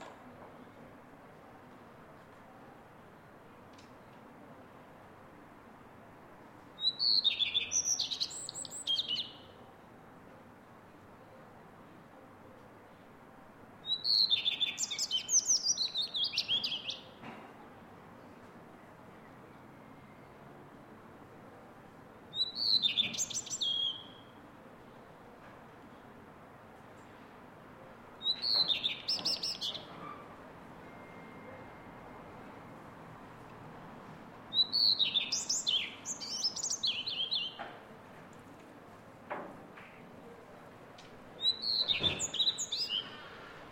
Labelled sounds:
Common Redstart (Phoenicurus phoenicurus)
- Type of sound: song